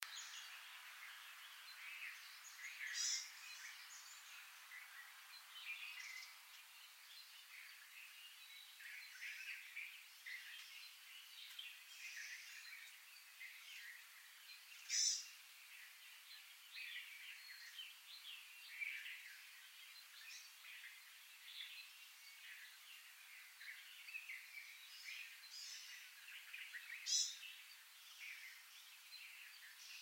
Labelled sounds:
Oahu Amakihi (Chlorodrepanis flava)
- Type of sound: call, flight call
- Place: Honolulu Watershed Forest Reserve (near Honolulu), Honolulu County, Hawaii, United States
- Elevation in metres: 440
- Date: 2015-01-08 08:00
- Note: last call given is in flight